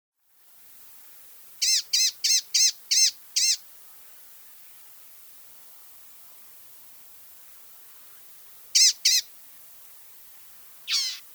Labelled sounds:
Blue-grey Gnatcatcher (Polioptila caerulea)
- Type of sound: call
- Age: adult
- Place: Otay Mountain, near Dulzura, San Diego County, California, United States
- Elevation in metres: 1000
- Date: 2022-04-21 10:16